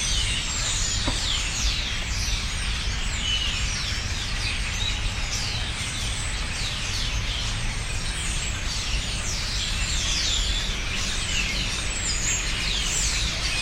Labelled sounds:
Spotless Starling (Sturnus unicolor)